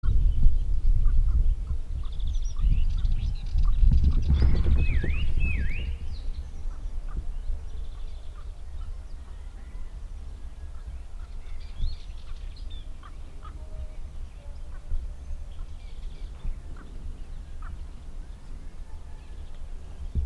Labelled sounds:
Northern Raven (Corvus corax)
- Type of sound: flight call
- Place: lora del río, sevilla, andalucía, Spain
- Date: 2014-03-25